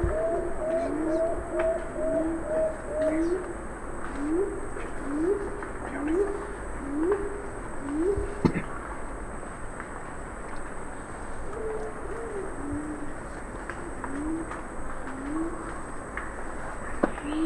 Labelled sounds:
Beautiful Fruit Dove (Ptilinopus pulchellus)
- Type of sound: song